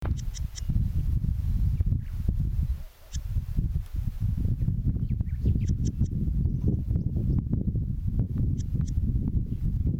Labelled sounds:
Desert Cisticola (Cisticola aridulus)
- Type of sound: call
- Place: Nooitgedacht pan area, Petrusburg, Free State, South Africa
- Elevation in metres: 1200
- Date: 2018-04-27 10:00